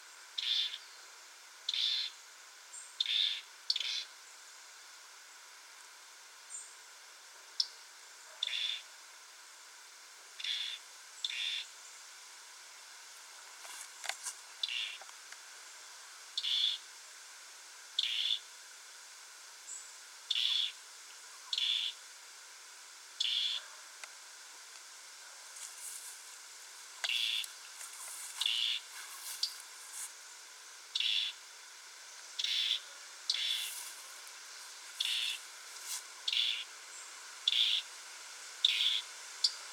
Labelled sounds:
European Robin (Erithacus rubecula)
- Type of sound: aberrant
- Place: Hermeray, Yvelines, Île-de-France, France
- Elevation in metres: 130
- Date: 2020-10-28 10:00